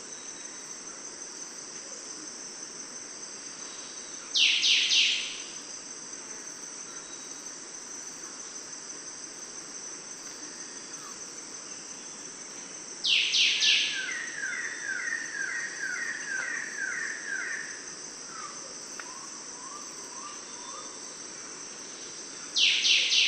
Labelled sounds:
Sooty Thicket Fantail (Rhipidura threnothorax)
- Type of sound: song